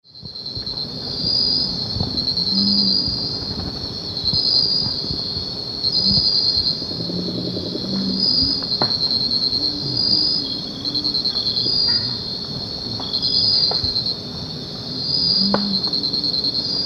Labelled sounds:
Salvin's Curassow (Mitu salvini)
- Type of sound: song
- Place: Morona-Santiago: e-slope Cord. de Cutucú: Uuntsuants, Ecuador
- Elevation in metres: 1025
- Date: 2002-01-25 4:50